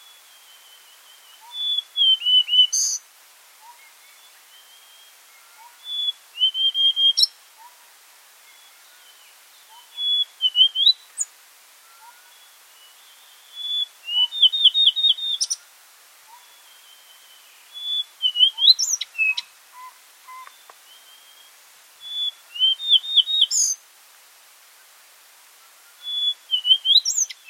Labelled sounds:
Brown Scrub Robin (Cercotrichas signata)
- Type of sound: song